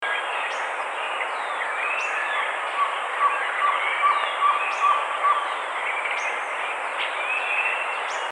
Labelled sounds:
Bar-tailed Trogon (Apaloderma vittatum)
- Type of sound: song
- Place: Chowo Forest patch, Nyika NP, Zambia
- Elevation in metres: 2200
- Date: 2015-12-01 08:04